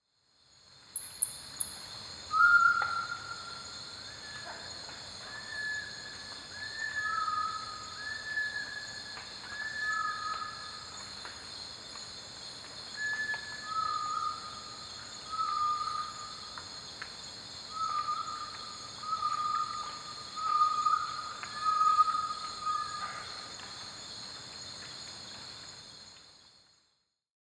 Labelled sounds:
Sulawesi Scops Owl (Otus manadensis)
- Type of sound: call, song
- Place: Sulawesi: Tangkoko lowlands, Indonesia
- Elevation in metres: 30
- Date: 2018-05-04 22:30